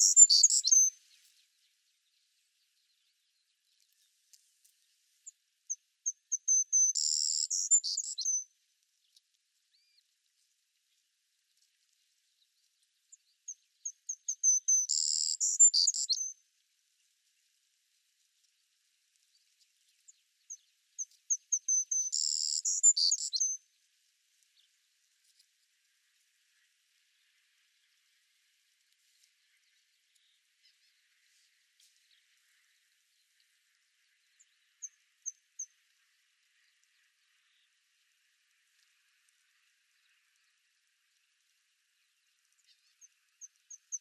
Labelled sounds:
Savannah Sparrow (Passerculus sandwichensis)
- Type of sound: song